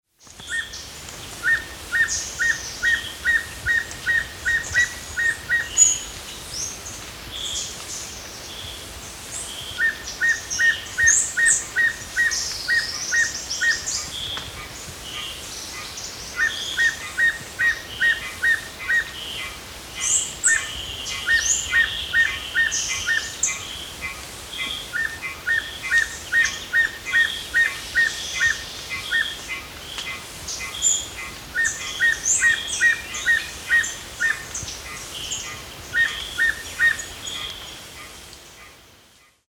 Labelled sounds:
Wing-barred Piprites (Piprites chloris)
- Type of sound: call
- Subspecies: tschudii
- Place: Morona-Santiago: w-slope Cord. de Cutucú, Ecuador
- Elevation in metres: 1800
- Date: 2002-08-21 07:30